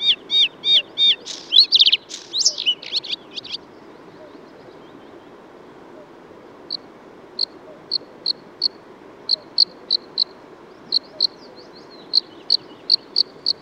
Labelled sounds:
Bluethroat (Luscinia svecica)
- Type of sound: song